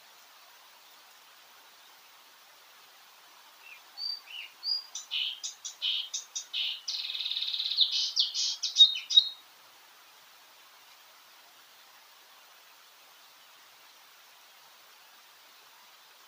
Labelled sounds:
Marsh Warbler (Acrocephalus palustris)
- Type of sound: song